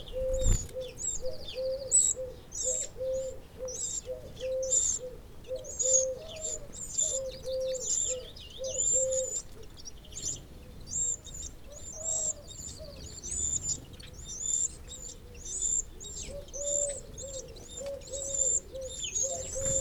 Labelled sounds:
Eurasian Wren (Troglodytes troglodytes)
- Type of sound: call
- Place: Ryedale District (near Helperthorpe), North Yorkshire, England, United Kingdom
- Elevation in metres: 80
- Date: 2014-07-19 05:45